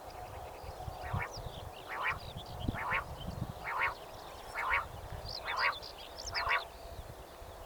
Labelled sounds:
Common Quail (Coturnix coturnix)
- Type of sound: start of singing
- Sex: male
- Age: adult
- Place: Nord, France
- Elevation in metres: 20
- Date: 2020-05-04 07:00